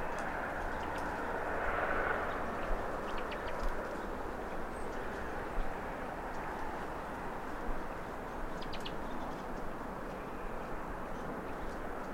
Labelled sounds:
Hermit Thrush (Catharus guttatus)
- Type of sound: call